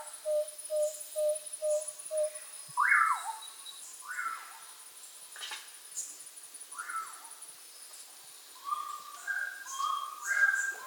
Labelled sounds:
Tawny-bellied Screech Owl (Megascops watsonii)
- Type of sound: song